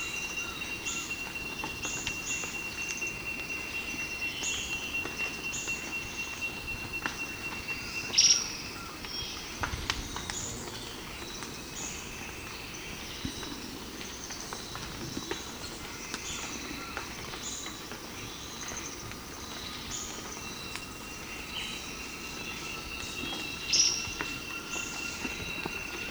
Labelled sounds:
Ochre-breasted Foliage-gleaner (Anabacerthia lichtensteini)
- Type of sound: call